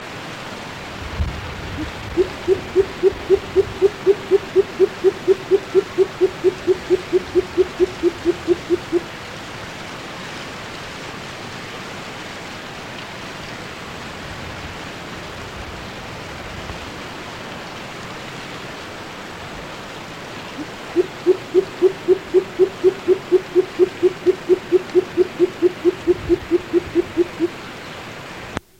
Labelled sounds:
Kai Coucal (Centropus spilopterus)
- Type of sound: song
- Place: Kai Besar, close to the village of Elat, Indonesia
- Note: Previously published on AVoCet as AV4946. Certainty: 100%. ID determined by: seen. GPS: Estimate from Google Earth. Habitat: in severely degraded scrubby habitat. Narration sounds slow. Recorded Mar 1998